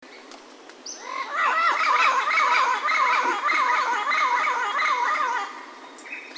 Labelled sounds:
Yellow-crowned Amazon (Amazona ochrocephala)
- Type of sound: flight call
- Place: Purus River, Boca do Acre, State of Amazonas, Brazil
- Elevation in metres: 150
- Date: 2017-06-21 06:30
- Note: FCF02128 - Fonoteca Casa da Floresta